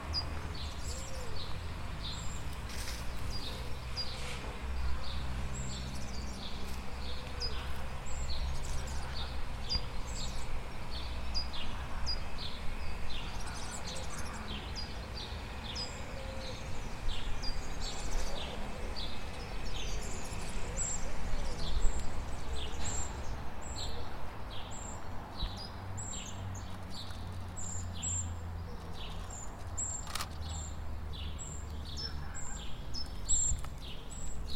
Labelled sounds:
Short-toed Treecreeper (Certhia brachydactyla)
- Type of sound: call
- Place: Baix Camp (near Cambrils), Tarragona, Catalunya, Spain
- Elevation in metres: 20
- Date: 2020-06-20 10:30